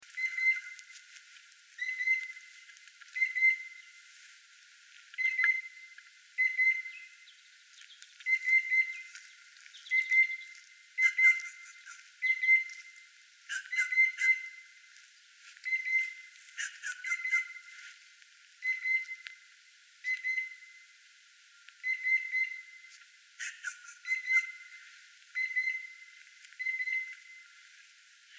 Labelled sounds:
Chestnut-winged Cuckoo (Clamator coromandus)
- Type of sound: song
- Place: near Dongzhai Nature Reserve, Henan Province, China
- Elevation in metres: 120
- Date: 2012-06-01 13:30